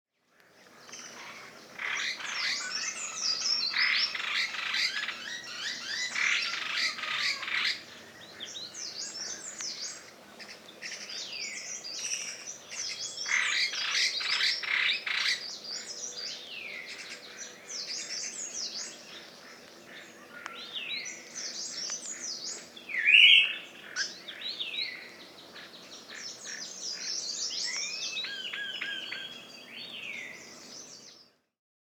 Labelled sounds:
Chestnut-crowned Laughingthrush (Trochalopteron erythrocephalum)
- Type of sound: call
- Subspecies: kali
- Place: Shivapuri National Park, Kathmandu, Bagmati Province, Nepal
- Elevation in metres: 2400
- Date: 2023-03-14 09:30